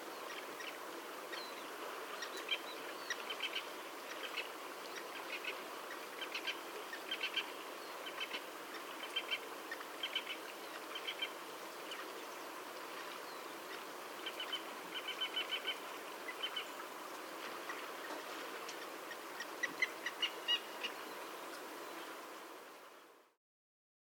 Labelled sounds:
Grey-headed Woodpecker (Picus canus)